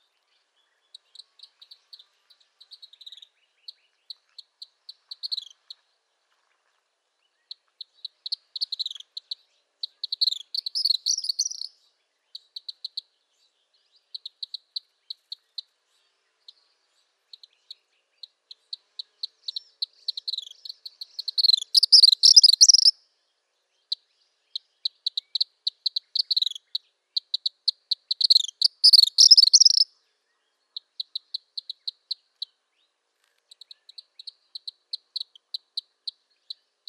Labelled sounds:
Tropical Kingbird (Tyrannus melancholicus)
- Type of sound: song